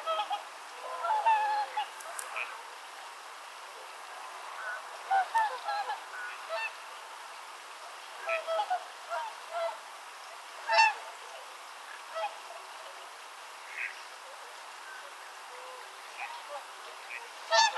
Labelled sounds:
Whooper Swan (Cygnus cygnus)